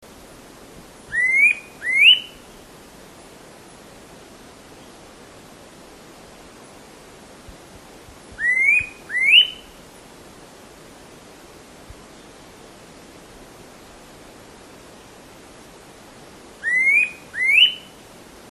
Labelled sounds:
Santa Marta Antpitta (Grallaria bangsi)
- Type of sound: call
- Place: RNA El Dorado, Sierra de Santa Marta, Magdalena, Colombia
- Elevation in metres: 2400
- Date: 2006-09-04 11:02